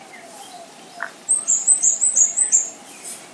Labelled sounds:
Scarlet-backed Flowerpecker (Dicaeum cruentatum)
- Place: CKBS, South 24 Parganas, West Bengal, India
- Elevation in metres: 10
- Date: 2020-03-14 06:30